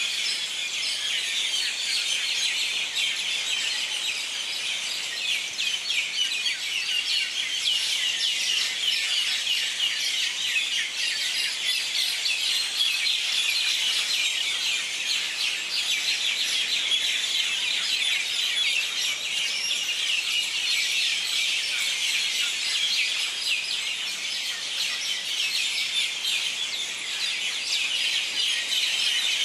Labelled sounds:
Common Myna (Acridotheres tristis)
- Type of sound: song